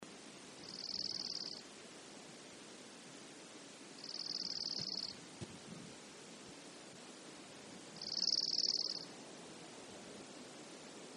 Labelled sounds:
Dark-eyed Junco (Junco hyemalis)
- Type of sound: song
- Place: Tanada Lake, Wrangell - St. Elias National Park, Alaska, United States
- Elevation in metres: 902
- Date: 2015-04-30 07:32